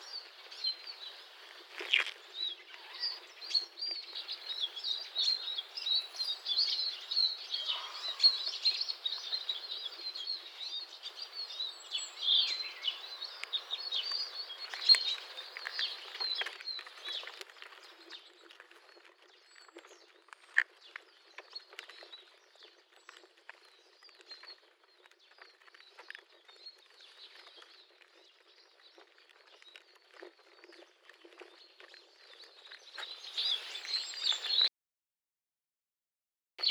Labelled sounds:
Eurasian Siskin (Spinus spinus)